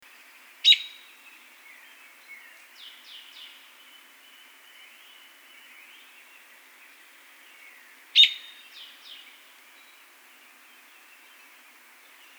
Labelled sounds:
American Robin (Turdus migratorius)
- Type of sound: call
- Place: West Chicago, DuPage County, Illinois, United States
- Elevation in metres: 240
- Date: 2018-04-03 06:07